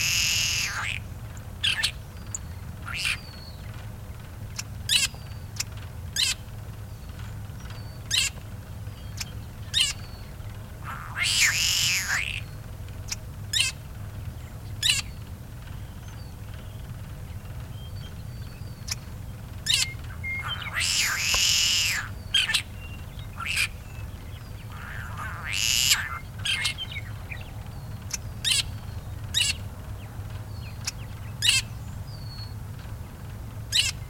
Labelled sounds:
Tricolored Blackbird (Agelaius tricolor)
- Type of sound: song